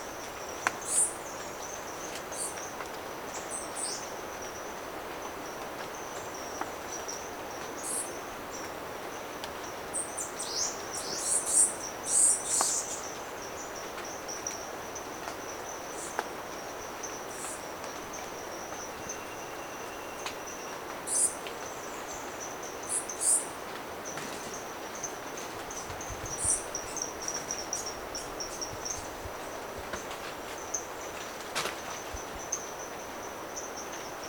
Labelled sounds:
Choco Warbler (Myiothlypis chlorophrys)
- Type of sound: call
- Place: Reserva Natural río Ñambí, Vereda el Barro, Altaquer, Barbacoas, Nariño., Colombia
- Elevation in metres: 1400
- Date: 2014-01-30 11:25
- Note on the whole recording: Distance: 20 m to mic. ID accurancy: 100%. Habitat: Subcanopy of low montane rain forest. Code: NAMBI _1554. TASCAM DR 100 MKII with Sennheiser ME 66